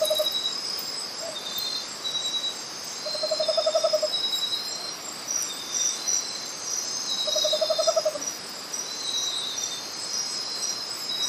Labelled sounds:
Tropical Screech Owl (Megascops choliba)
- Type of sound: song